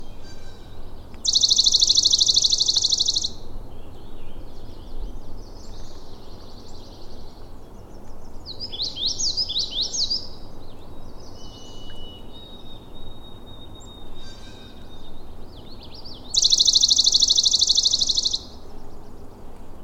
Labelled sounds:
Swamp Sparrow (Melospiza georgiana)
- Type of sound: song
- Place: Halifax (near Cow Bay), Halifax Regional Municipality, Nova Scotia, Canada
- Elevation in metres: 30
- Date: 2021-05-21 06:36